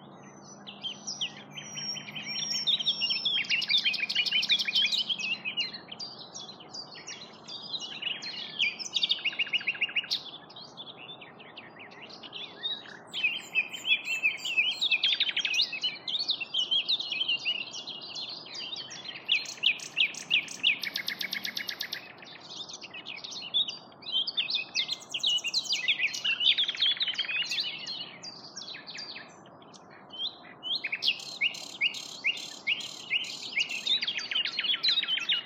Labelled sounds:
Common Nightingale (Luscinia megarhynchos)
- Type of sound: song